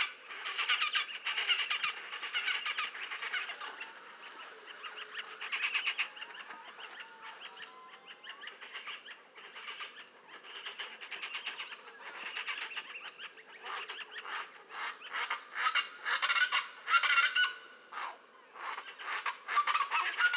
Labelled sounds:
Rufous-bellied Chachalaca (Ortalis wagleri)